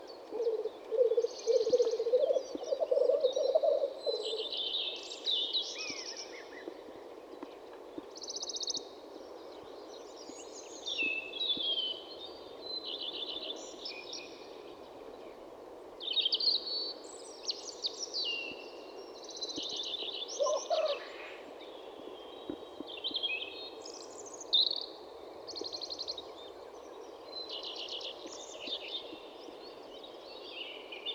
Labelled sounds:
Black Grouse (Lyrurus tetrix)
- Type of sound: song
- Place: Parc naturel régional du Vercors (near Lans-en-Vercors), Isere, Auvergne-Rhône-Alpes, France
- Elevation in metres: 1700
- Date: 2022-05-26 07:00